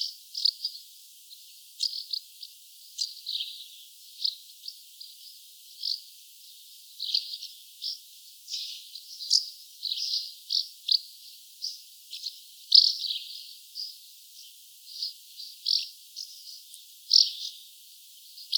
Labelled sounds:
Common House Martin (Delichon urbicum)
- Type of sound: call